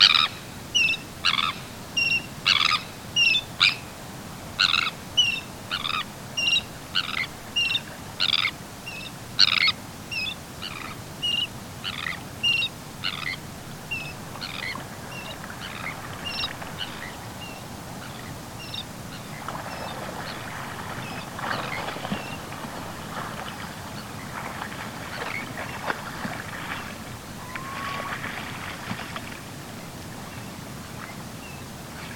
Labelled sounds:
Sandwich Tern (Thalasseus sandvicensis)
- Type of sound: nocturnal flight call